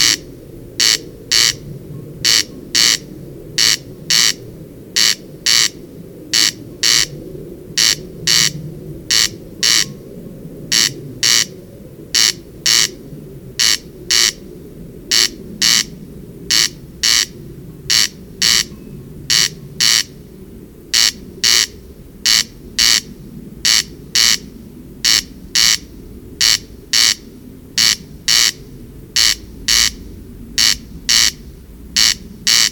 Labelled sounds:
Corn Crake (Crex crex)
- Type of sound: song